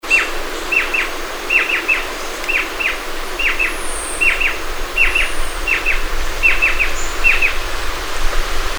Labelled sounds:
Plain Antvireo (Dysithamnus mentalis)
- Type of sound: chamado
- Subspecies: emiliae
- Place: Parque das Trilhas, Guaramiranga-CE, Ceará, Brazil
- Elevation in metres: 875
- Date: 2015-02-14 07:20
- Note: habitat:Mata Úmida; recorder:Sony PCM-M10; microphone:Sennheiser ME-066; weather:Nublado